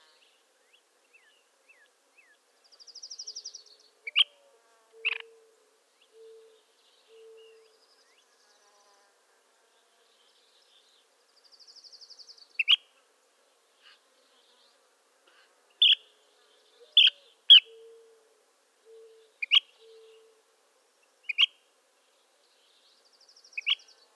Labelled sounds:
Ash-throated Flycatcher (Myiarchus cinerascens)
- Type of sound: call